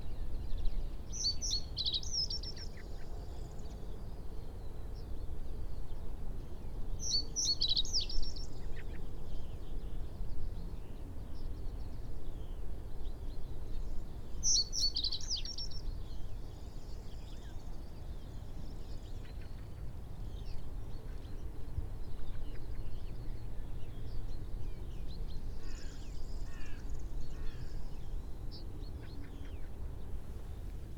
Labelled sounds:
Common Reed Bunting (Emberiza schoeniclus)
- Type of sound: song